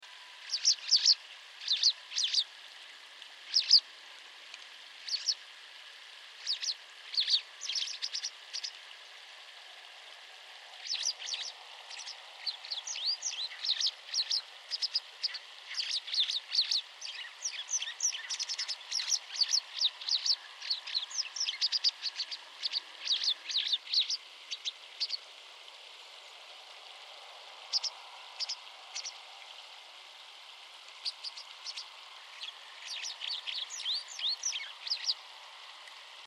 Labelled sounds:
White Wagtail (Motacilla alba)
- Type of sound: song
- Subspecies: subpersonata
- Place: Oued Draa - Bridge to Jardine Tamnougalt, Morocco
- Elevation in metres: 906
- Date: 2010-01-03
- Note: edited to 'damp- out' traffic an river noise